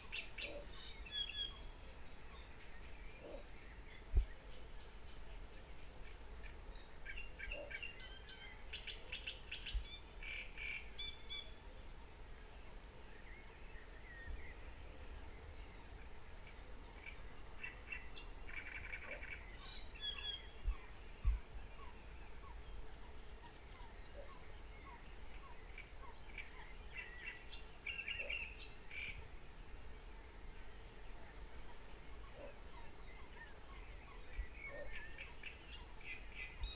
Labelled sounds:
Little Bittern (Ixobrychus minutus)
- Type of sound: song